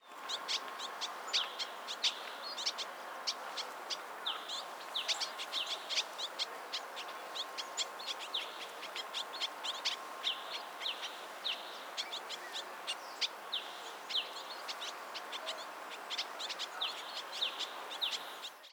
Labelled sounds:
Red-billed Firefinch (Lagonosticta senegala)
- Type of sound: call
- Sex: male
- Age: adult
- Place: Kigali, Gasabo, Kigali City, Rwanda
- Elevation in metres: 1500
- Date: 2023-07-23 10:30